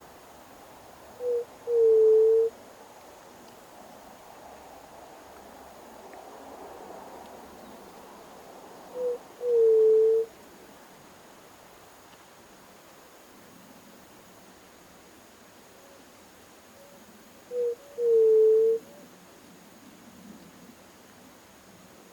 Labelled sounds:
White-tipped Dove (Leptotila verreauxi)
- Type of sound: song
- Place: Doutor Pedrinho, Doutor Pedrinho, Santa Catarina, Brazil
- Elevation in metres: 500
- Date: 2015-02-13 11:14